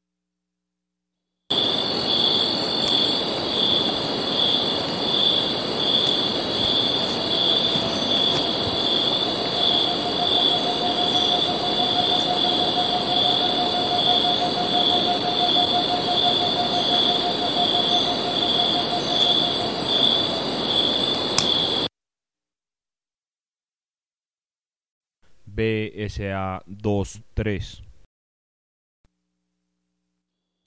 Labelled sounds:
Tawny-bellied Screech Owl (Megascops watsonii)